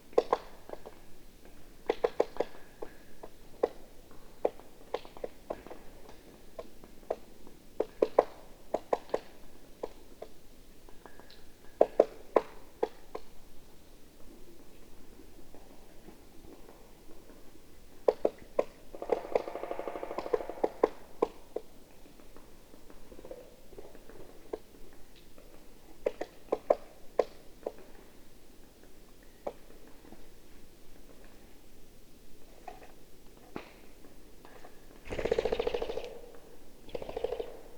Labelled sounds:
Great Spotted Woodpecker (Dendrocopos major)